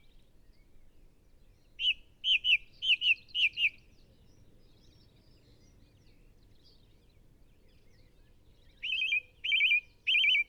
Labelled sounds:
Song Thrush (Turdus philomelos)
- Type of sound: song